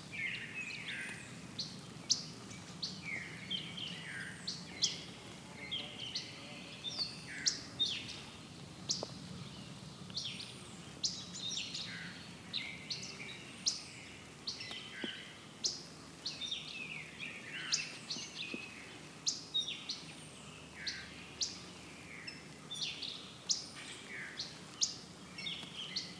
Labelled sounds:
Veery (Catharus fuscescens)
- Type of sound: alarm call